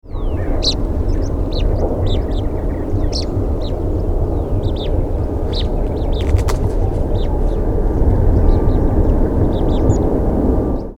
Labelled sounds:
Richard's Pipit (Anthus richardi)
- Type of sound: flight call
- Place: Mas Chauvet / ISTRES, France
- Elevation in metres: 30
- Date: 2011-12-09 09:00